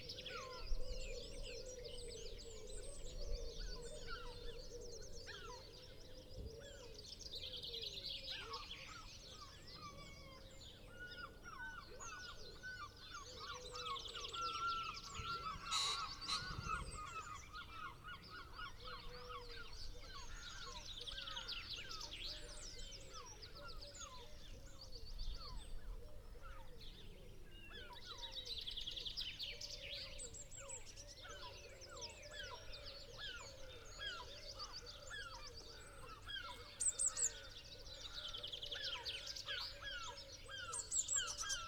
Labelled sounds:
European Herring Gull (Larus argentatus)